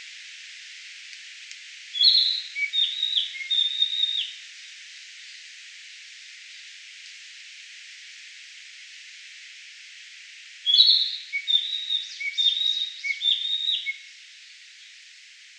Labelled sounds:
Narcissus Flycatcher (Ficedula narcissina)
- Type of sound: song